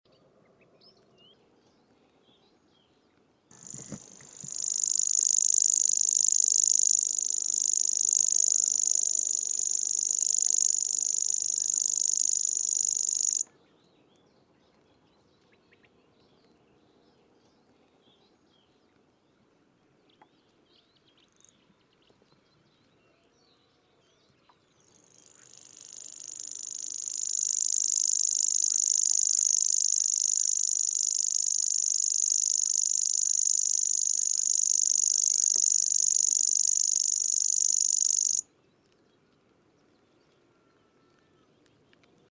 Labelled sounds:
Common Grasshopper Warbler (Locustella naevia)
- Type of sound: song
- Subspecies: straminea
- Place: 170 Tuan, E'min, Tacheng Diqu, Xinjiang Weiwuerzizhiqu, China
- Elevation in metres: 1050
- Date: 2016-05-12 14:30